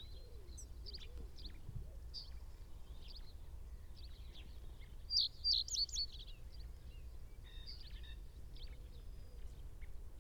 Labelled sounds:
Common Reed Bunting (Emberiza schoeniclus)
- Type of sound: song